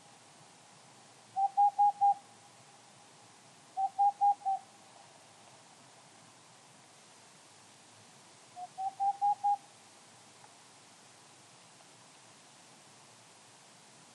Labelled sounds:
Boreal Owl (Aegolius funereus)
- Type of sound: song